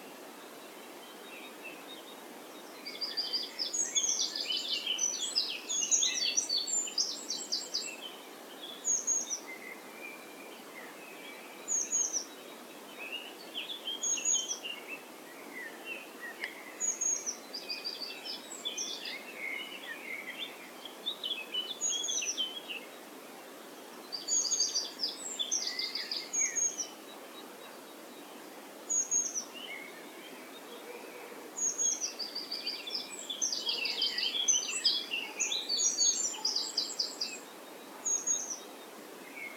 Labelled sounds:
Eurasian Blue Tit (Cyanistes caeruleus)